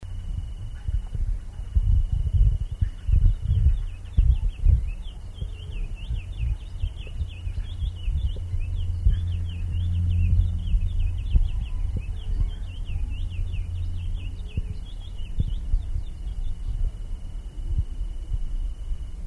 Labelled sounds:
Large-billed Seed Finch (Sporophila crassirostris)
- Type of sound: song
- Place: Tibacuy, Vereda Siberia, Colombia
- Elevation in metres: 1200
- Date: 2009-07-06 08:00